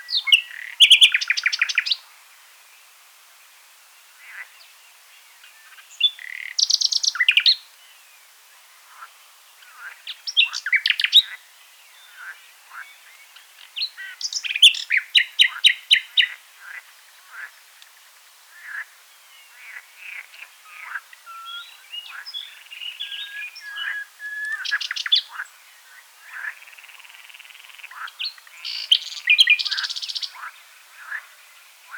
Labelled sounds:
Common Nightingale (Luscinia megarhynchos)
- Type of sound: song